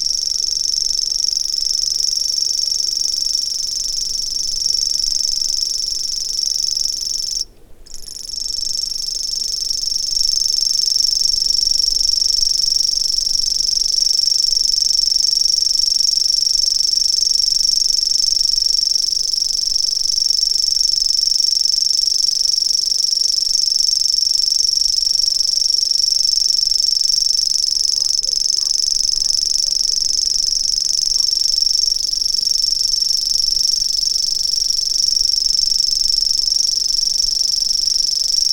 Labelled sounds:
Common Grasshopper Warbler (Locustella naevia)
- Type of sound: song